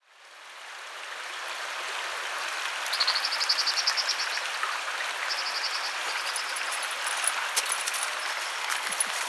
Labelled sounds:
American Dipper (Cinclus mexicanus)
- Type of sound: flight call
- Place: Old St Vrain Rd, Boulder Cty, CO, United States
- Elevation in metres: 1700
- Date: 2020-03-01 14:51